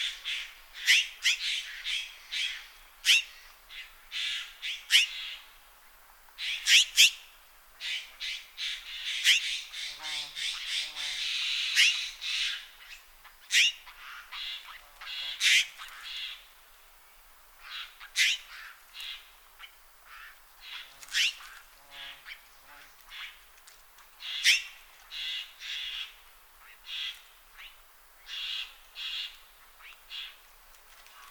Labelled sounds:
Mexican Jay (Aphelocoma wollweberi)
- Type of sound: call